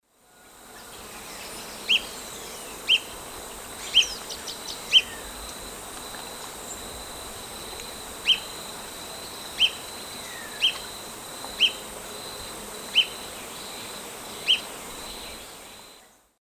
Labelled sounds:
Olive-chested Flycatcher (Myiophobus cryptoxanthus)
- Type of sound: dawn song
- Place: Zamora-Chinchipe: S of Palanda, Ecuador
- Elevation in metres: 1100